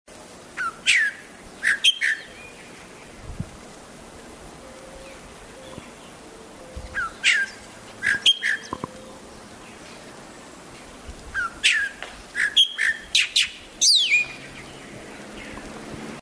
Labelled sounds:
Long-tailed Mockingbird (Mimus longicaudatus)
- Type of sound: song
- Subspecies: albogriseus
- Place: Parque Nacional Machalilla, Manabí, Ecuador
- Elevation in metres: 60
- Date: 2012-07-25 09:00